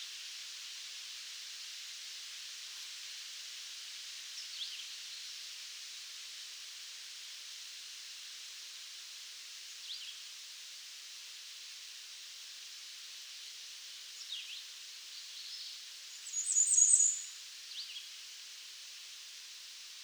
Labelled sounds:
Bay-breasted Warbler (Setophaga castanea)
- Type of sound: song